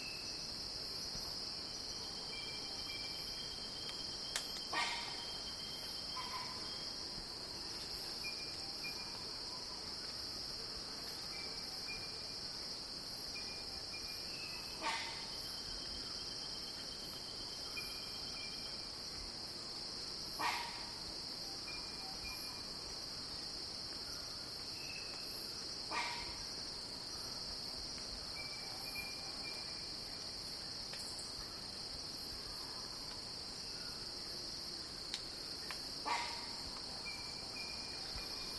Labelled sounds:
Halmahera Paradise-crow (Lycocorax pyrrhopterus)
- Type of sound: call